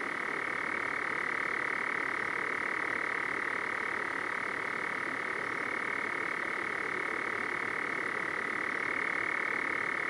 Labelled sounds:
Long-tailed Nightjar (Caprimulgus climacurus)
- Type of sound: song